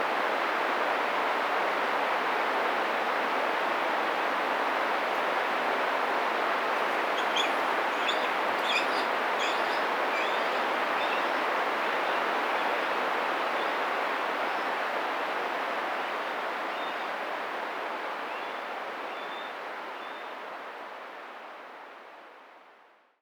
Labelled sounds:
Harris's Hawk (Parabuteo unicinctus)